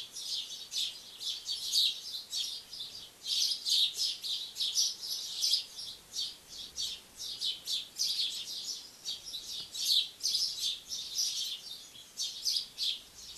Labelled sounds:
House Sparrow (Passer domesticus)